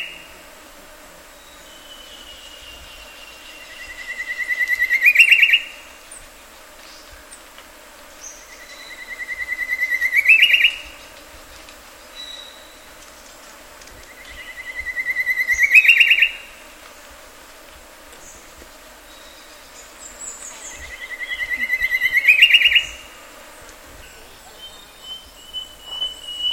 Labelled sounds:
Drab Whistler (Pachycephala griseonota)